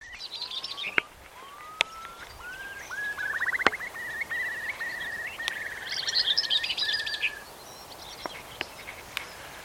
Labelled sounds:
Eurasian Curlew (Numenius arquata)
- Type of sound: song
- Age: adult
- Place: Ig, Iščica, Ljubljansko barje, Ljubljana, Slovenia
- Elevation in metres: 280
- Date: 2021-05-04 08:00